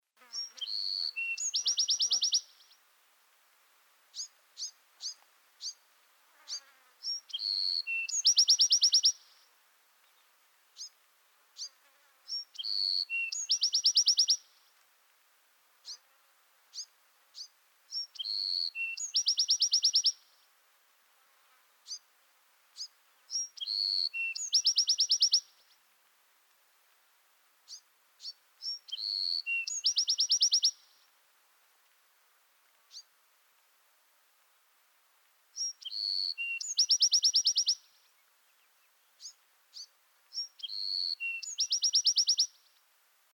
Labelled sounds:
Bewick's Wren (Thryomanes bewickii)
- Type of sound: song
- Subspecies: charienturus
- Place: Butterbredt Canyon, Kern County, California, United States
- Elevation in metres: 1200
- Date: 2001-05-17 10:00